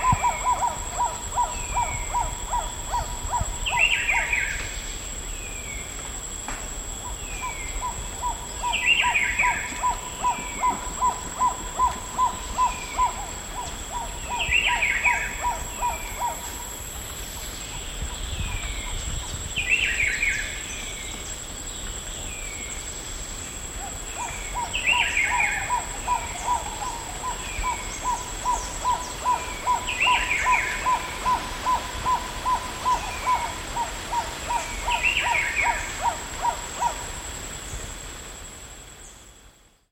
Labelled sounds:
Black-tailed Trogon (Trogon melanurus)
- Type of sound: song